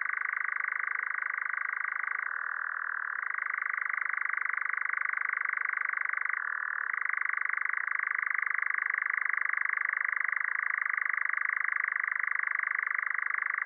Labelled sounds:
European Nightjar (Caprimulgus europaeus)
- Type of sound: song